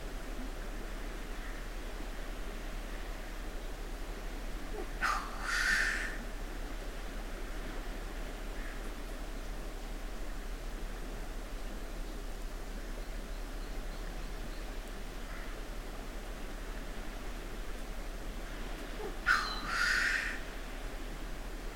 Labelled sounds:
Black Grouse (Lyrurus tetrix)